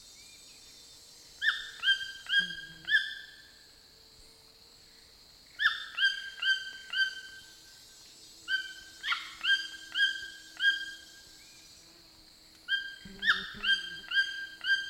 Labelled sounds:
White-throated Toucan (Ramphastos tucanus)